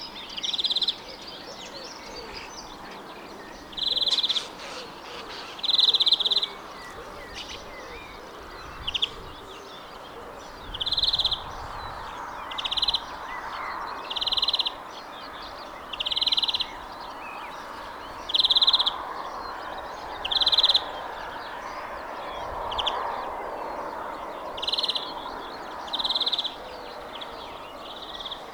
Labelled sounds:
European Greenfinch (Chloris chloris)
- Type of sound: song
- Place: Gedser, Danmarksgade, Denmark
- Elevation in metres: 8
- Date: 2017-05-21 06:33
- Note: After a short rest while singing - fly away